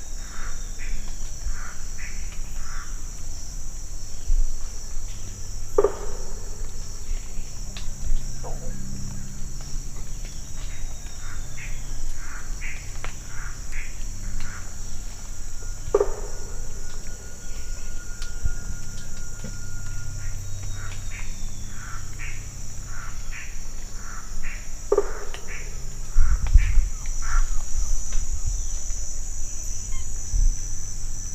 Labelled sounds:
Grey Antbird (Cercomacra cinerascens)
- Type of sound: song